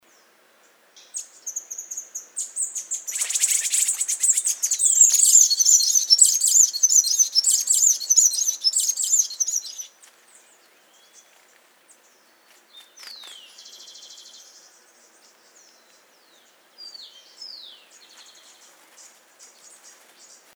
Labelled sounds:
Scrub Tanager (Stilpnia vitriolina)
- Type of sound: song
- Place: Puembo, Distrito Metropolitano de Quito, Pichincha, Ecuador
- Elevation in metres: 2500
- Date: 2016-02-21 07:30
- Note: Natural song bout from a pair about 3m up in small tree on hotel grounds. The birds copulated after the song bout, and the male flew from the tree